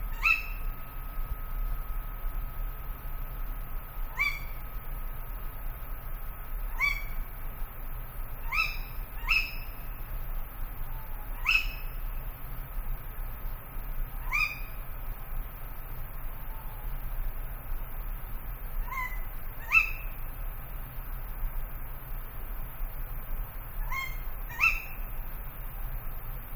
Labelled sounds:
Tawny Owl (Strix aluco)